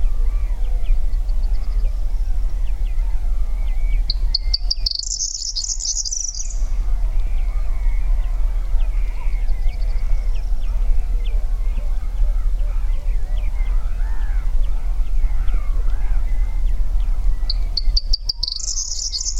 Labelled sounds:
Corn Bunting (Emberiza calandra)
- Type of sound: song